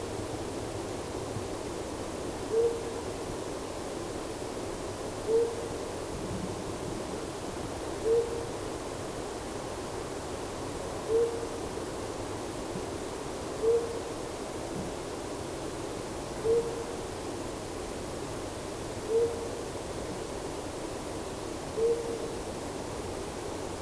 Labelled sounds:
Flammulated Owl (Psiloscops flammeolus)
- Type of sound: call